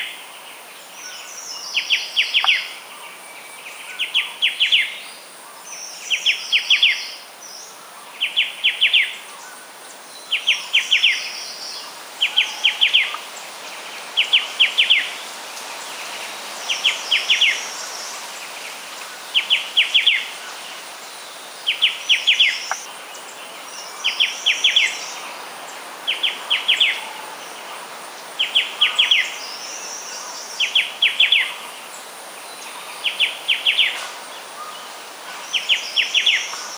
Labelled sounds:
Dalat Shrike-babbler (Pteruthius annamensis)
- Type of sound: song